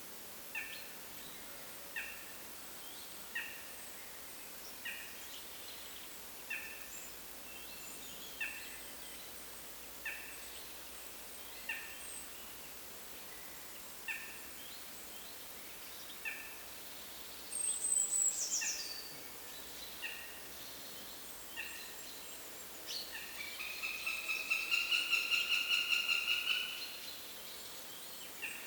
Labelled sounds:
Northern Goshawk (Accipiter gentilis)